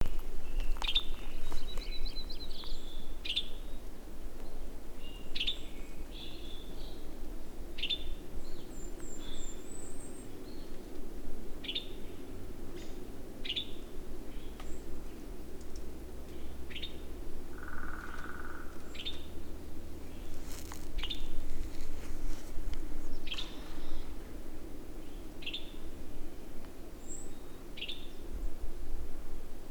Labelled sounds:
Western Tanager (Piranga ludoviciana)
- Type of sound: call
- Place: Haskell Peak Road, Tahoe National Forest (near Calpine), Sierra, California, United States
- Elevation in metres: 2100
- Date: 2012-06-22 08:05
- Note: Typical pr-dr-dik calls. Habitat is montane Jeffrey pine forest interspersed with meadows and clearcuts